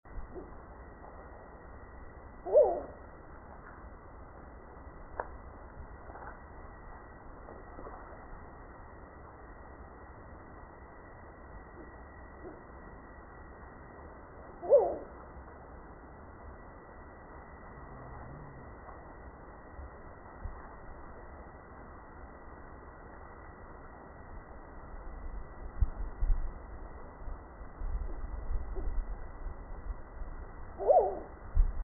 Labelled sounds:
Mottled Owl (Strix virgata)
- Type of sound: song
- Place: Arenal Volcano NP (Peninsula sector), Alajuela, Costa Rica
- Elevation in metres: 600
- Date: 2019-02-19 21:19